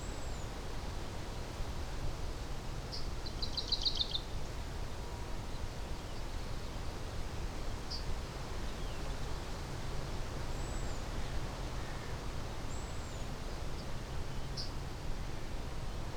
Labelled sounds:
Common Chaffinch (Fringilla coelebs)
- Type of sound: song